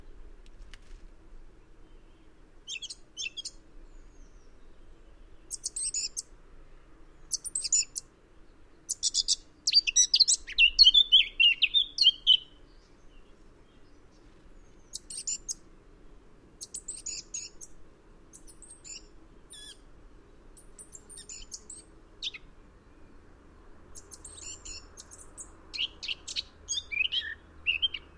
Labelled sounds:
Eurasian Blackcap (Sylvia atricapilla)
- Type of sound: song
- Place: Vence (Chartreuse), France
- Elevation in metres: 750
- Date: 2011-04-15